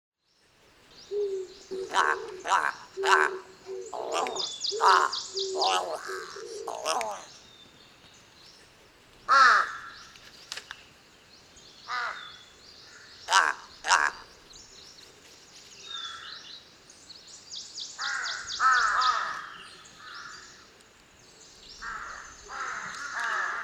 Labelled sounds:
Large-billed Crow (Corvus macrorhynchos)
- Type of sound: call
- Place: Yusmarg, Jammu and Kashmir, India
- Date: 2019-06-26 6:05